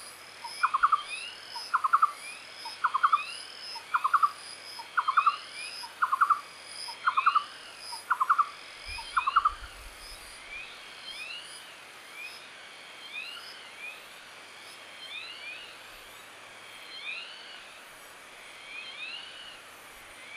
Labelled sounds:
Moustached Barbet (Psilopogon incognitus)
- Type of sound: song